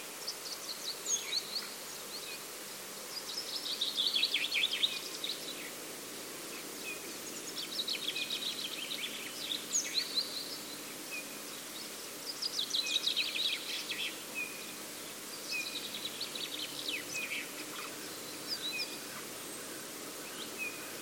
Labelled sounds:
Common Chaffinch (Fringilla coelebs)
- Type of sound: song